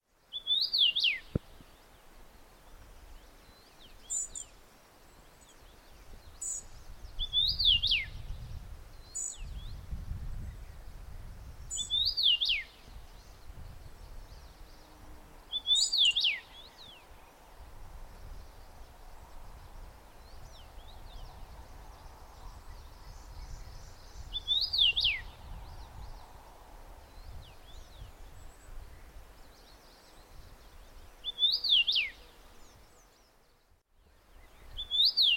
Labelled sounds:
Common Rosefinch (Carpodacus erythrinus)
- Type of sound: song
- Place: Almaty, Karasay District, Almaty Province, Kazakhstan
- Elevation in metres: 2300
- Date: 2017-06-25 07:00
- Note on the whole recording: Not seen; singing from low willow very close to track. Thin contact notes from 04:00 (almost certainly) Blue-capped Redstart, a family of which were in the vicinity